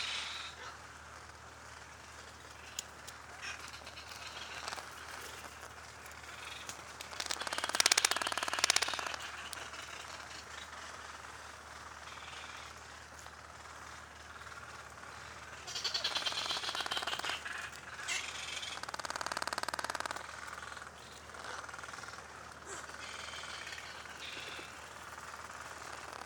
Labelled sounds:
Black Noddy (Anous minutus)
- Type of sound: call